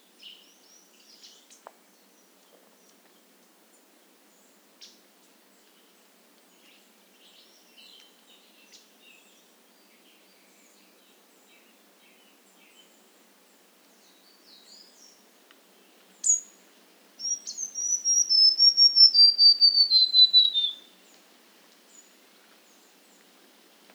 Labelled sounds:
White-rimmed Warbler (Myiothlypis leucoblephara)